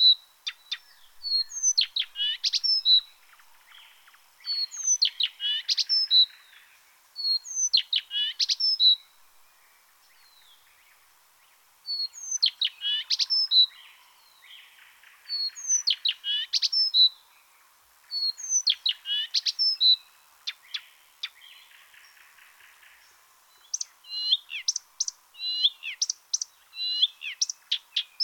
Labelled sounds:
Blyth's Reed Warbler (Acrocephalus dumetorum)